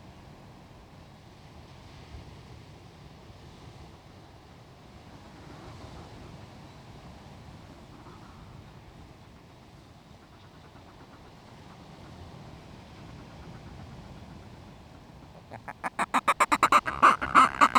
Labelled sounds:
Northern Fulmar (Fulmarus glacialis)
- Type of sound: call